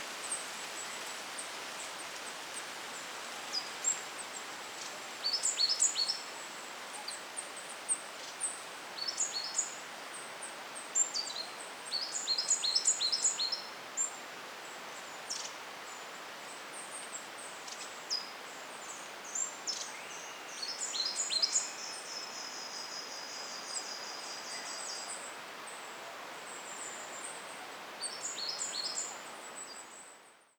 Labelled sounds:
Coal Tit (Periparus ater)